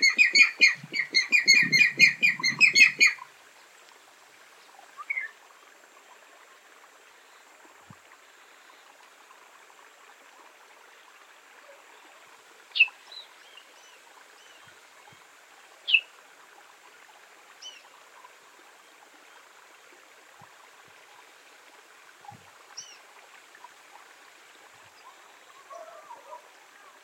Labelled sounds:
African Rail (Rallus caerulescens)